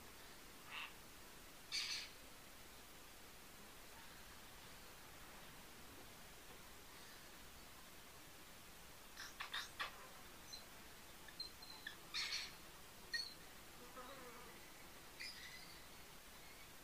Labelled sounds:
Lesser Kestrel (Falco naumanni)